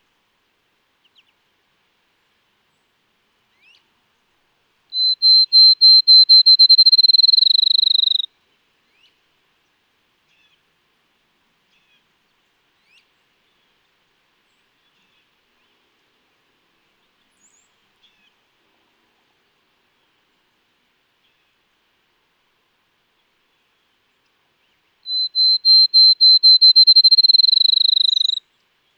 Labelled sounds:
Field Sparrow (Spizella pusilla)
- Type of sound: song